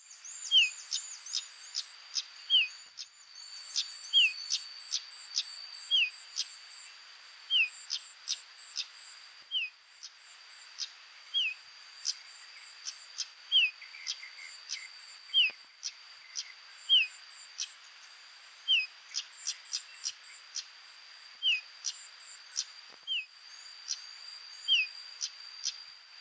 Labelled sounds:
Pied Bush Chat (Saxicola caprata)
- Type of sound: alarm call
- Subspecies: burmanicus
- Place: Nong Pen, Vientiane Prefecture, Laos
- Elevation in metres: 170
- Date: 2020-06-21 07:45
- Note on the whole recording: Female on breeding grounds, possibly near nest